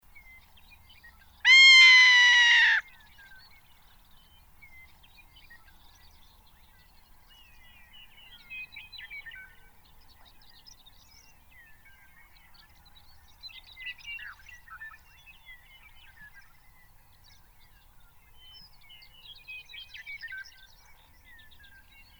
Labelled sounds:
Ferruginous Hawk (Buteo regalis)
- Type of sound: call
- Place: CR 49, three miles south of CR 100, Weld Co., Colorado, United States
- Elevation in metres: 1550
- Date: 2011-04-26 07:20
- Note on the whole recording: natural vocalization; calls from a bird perched near a nest, then flying around the nest (starting at 1m47s). The other member of the pair was flying nearby but not making noise in this cut